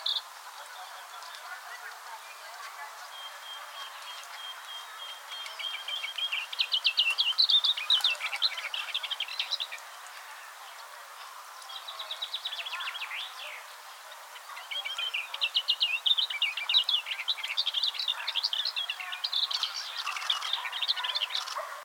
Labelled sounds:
Booted Warbler (Iduna caligata)
- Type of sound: song